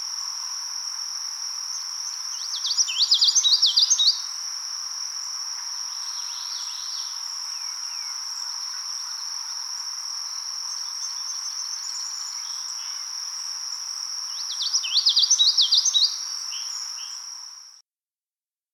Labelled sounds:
Common Yellowthroat (Geothlypis trichas)
- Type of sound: song